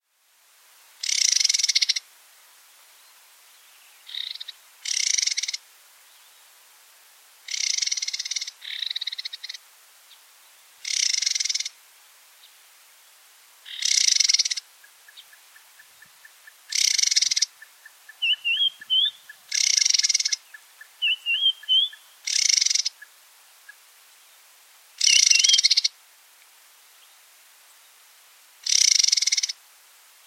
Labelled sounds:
White-browed Scrub Robin (Cercotrichas leucophrys)
- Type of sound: alarm call, subsong
- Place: Ngciyo Pans, Eastern Cape, South Africa
- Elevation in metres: 10
- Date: 2021-07-06 09:31